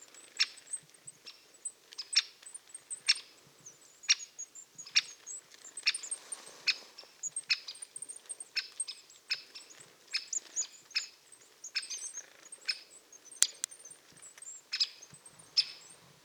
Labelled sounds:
Great Spotted Woodpecker (Dendrocopos major)